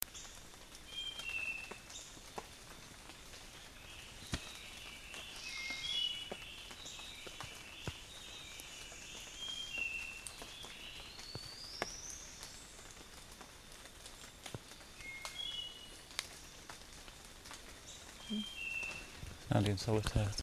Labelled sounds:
Yellow-throated Nightingale-Thrush (Catharus dryas)
- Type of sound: Song
- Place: Urpuma, Sandillani, PNN Cotapata, La Paz, Bolivia
- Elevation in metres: 1950
- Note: Former mystery 1169